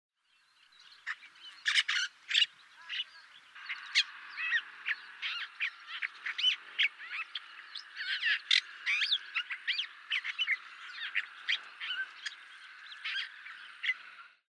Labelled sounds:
White-crowned Starling (Lamprotornis albicapillus)
- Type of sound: call
- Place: Liben plain, Ethiopia
- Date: 2015-12-13 11:00